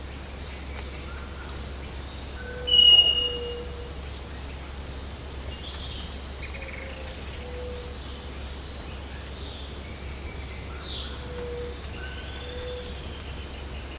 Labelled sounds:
Southern Nightingale-Wren (Microcerculus marginatus)
- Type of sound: song